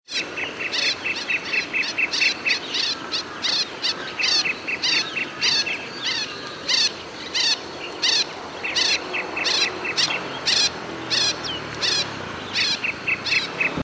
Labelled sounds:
Long-tailed Parakeet (Psittacula longicauda)
- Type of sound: flight call
- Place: Singapore Botanic Gardens, Singapore
- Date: 2009-07-07